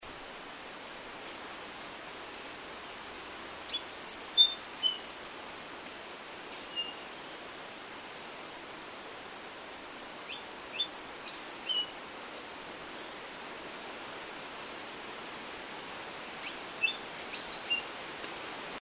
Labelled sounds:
Arafura Fantail (Rhipidura dryas)
- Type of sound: song
- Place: oelnasi Timor, Indonesia
- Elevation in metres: 500
- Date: 2015-06-22 10:00